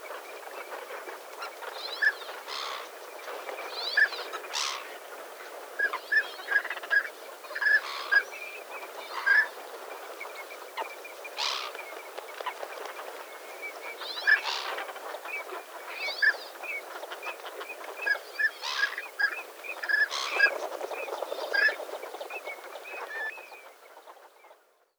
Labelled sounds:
Northern Pintail (Anas acuta)
- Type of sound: song
- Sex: male
- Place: Pêra, Silves, Faro, Portugal
- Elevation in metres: 0
- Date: 2022-12-21 13:00